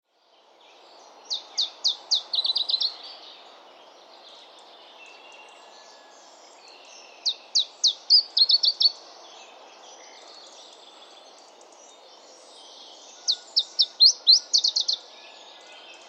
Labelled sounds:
Iberian Chiffchaff (Phylloscopus ibericus)
- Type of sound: song
- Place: Sisalde, Ames, A Coruña, Galicia, Spain
- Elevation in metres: 30
- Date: 2022-03-05 09:30